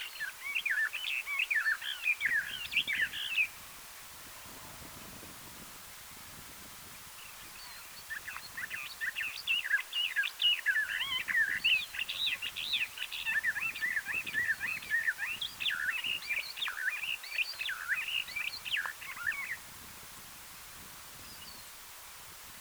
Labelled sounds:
Bendire's Thrasher (Toxostoma bendirei)
- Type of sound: call